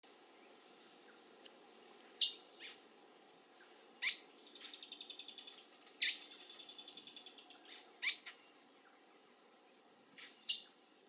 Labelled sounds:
Black-headed Saltator (Saltator atriceps)
- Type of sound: call
- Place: Paso de Cedro, Actopan, Veracruz, Mexico
- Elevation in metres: 20
- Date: 2020-12-11 08:30